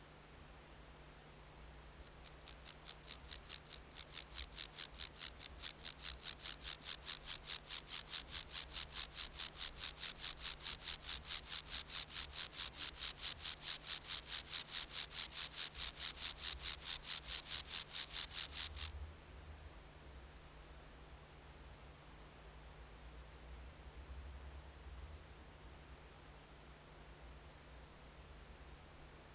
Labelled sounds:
Heath Grasshopper (Chorthippus vagans)
- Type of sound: calling song
- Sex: male
- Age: adult
- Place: Pont-de-Barret, France
- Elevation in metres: 283
- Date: 2009-08-08 15:24
- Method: studio recording